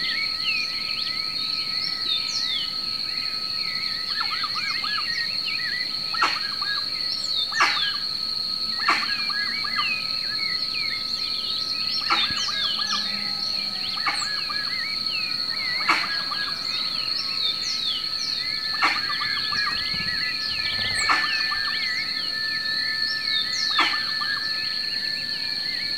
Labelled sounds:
Yungas Guan (Penelope bridgesi)
- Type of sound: call